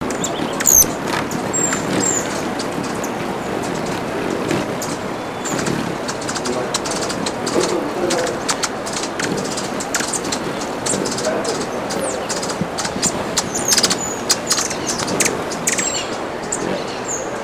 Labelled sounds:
Steely-vented Hummingbird (Saucerottia saucerottei)
- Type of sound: flight call
- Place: near La Minca below RNA El Dorado, Sierra de Santa Marta, Magdalena, Colombia
- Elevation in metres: 800
- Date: 2016-04-03 07:00